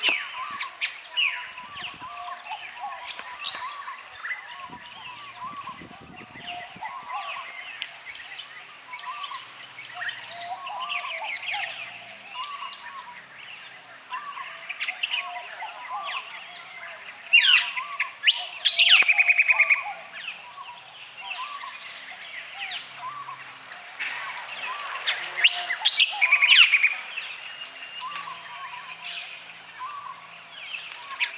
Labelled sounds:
Australasian Figbird (Sphecotheres vieilloti)
- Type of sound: call
- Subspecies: flaviventris
- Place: East Point, Darwin Municipality, Northern Territory, Australia
- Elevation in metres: 20
- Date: 2019-08-25 09:00
- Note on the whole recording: Yelp-yelp calls from three individuals in nearby tree